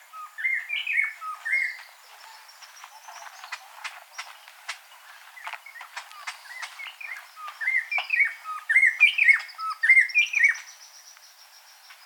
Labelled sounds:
White-browed Robin-Chat (Cossypha heuglini)
- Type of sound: song
- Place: Babati, Manyara Region, Tanzania
- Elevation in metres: 1200
- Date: 2018-06-13 18:30
- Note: ID by James Bradley